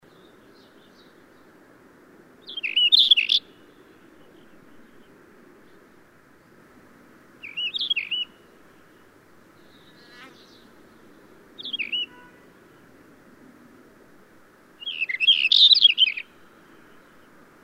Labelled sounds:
Hume's Wheatear (Oenanthe albonigra)
- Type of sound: song
- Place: Muscat, Muscat Governorate, Oman
- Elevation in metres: 90
- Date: 2013-12-28 11:30
- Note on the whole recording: Adult male singing from a power line (or telephone wire) in arid hills East of Muscat. Recording equipment: Telinga Pro 7 Stereo Dat Mic, Sounddevices 702